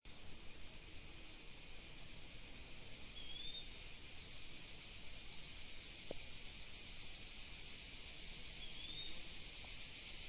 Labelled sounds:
Eastern Wood Pewee (Contopus virens)
- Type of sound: call
- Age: adult
- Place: Boca do Acre, State of Amazonas, Brazil
- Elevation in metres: 180
- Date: 2021-01-21 10:01